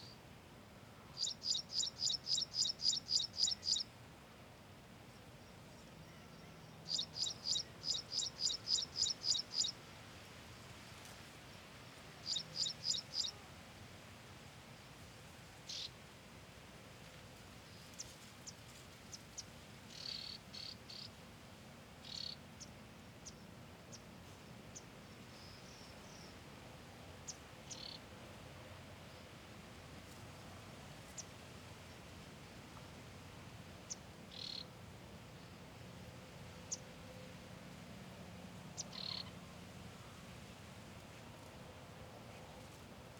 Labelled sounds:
Delicate Prinia (Prinia lepida)